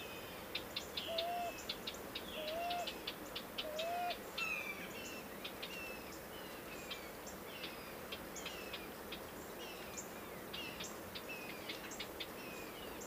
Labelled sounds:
Common Ground Dove (Columbina passerina)